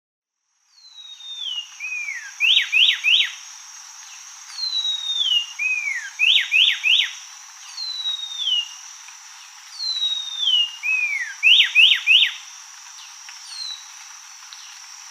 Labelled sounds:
Coraya Wren (Pheugopedius coraya)
- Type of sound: song
- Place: Montagne des chevaux - Roura, French Guiana
- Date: 2010-05-13 06:30
- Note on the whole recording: Same bird and same recording as XC54739 and XC54741